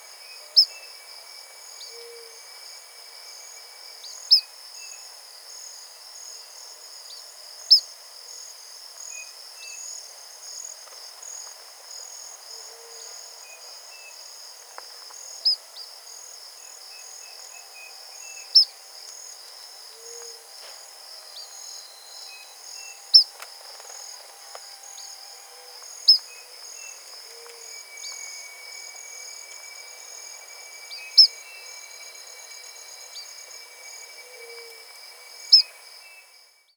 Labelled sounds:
Vermilion Flycatcher (Pyrocephalus obscurus)
- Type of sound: call
- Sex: male
- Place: Jaen (near San Agustin), Jaén, Cajamarca, Peru
- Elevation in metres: 800
- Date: 2023-12-12 18:00